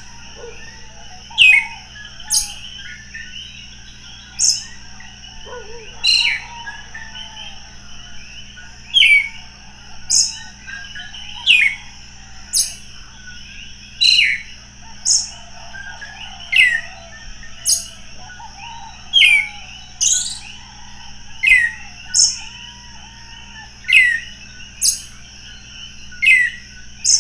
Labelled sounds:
Red-legged Thrush (Turdus plumbeus)
- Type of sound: song